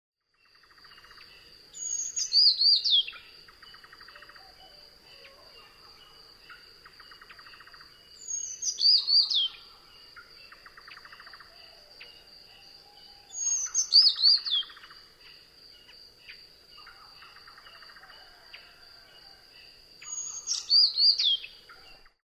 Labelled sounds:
Madagascar Magpie-Robin (Copsychus albospecularis)
- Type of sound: song
- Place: Ifaty spiny forest, Toliara, Madagascar
- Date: 2012-10-17 05:30